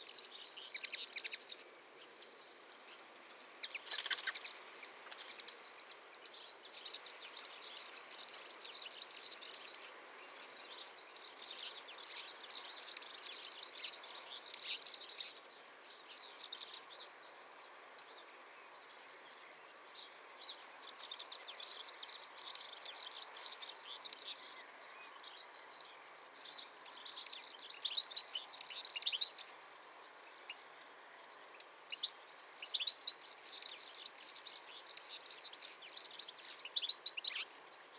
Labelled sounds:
European Serin (Serinus serinus)
- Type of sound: song